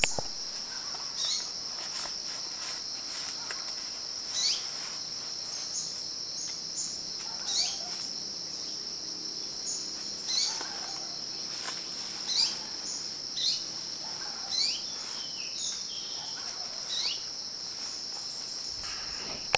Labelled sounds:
Flame-breasted Sunbird (Cinnyris solaris)
- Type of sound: call
- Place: Bukapiting, Alor Island, Nusa Tenggara, Indonesia
- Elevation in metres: 10
- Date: 2012-08-06 07:30